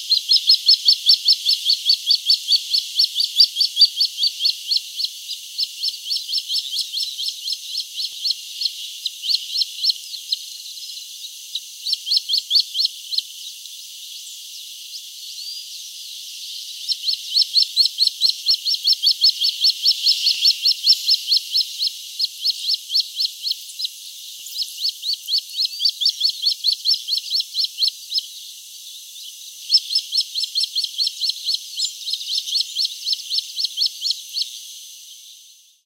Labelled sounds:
Pied-billed Grebe (Podilymbus podiceps)
- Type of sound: song